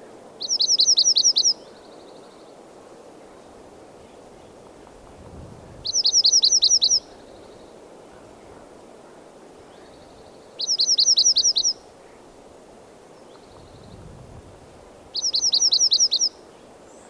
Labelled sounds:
Dark-eyed Junco (Junco hyemalis)
- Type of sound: song